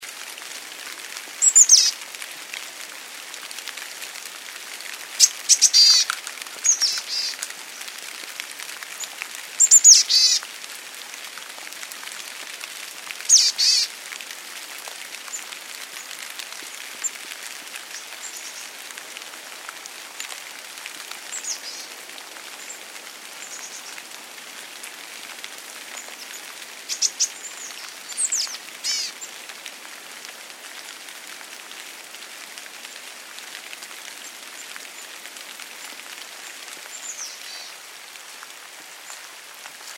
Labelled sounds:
Boreal Chickadee (Poecile hudsonicus)
- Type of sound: call
- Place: Hilltop Park, Anchorage, Alaska, United States
- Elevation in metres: 150
- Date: 2015-10-07 13:00
- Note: Vocalizations in response to pishing from a group of 3-5 birds in stunted spruce (<5m tall) on low hilltop. Rain